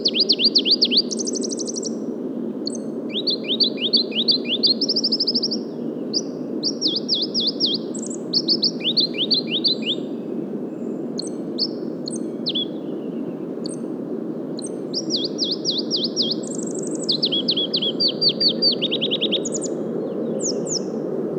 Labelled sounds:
Pallas's Leaf Warbler (Phylloscopus proregulus)
- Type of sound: song